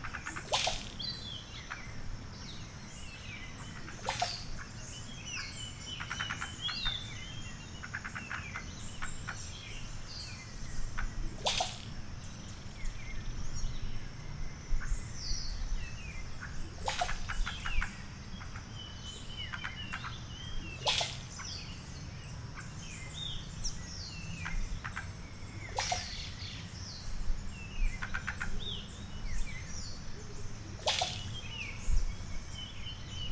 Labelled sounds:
Chestnut-headed Oropendola (Psarocolius wagleri)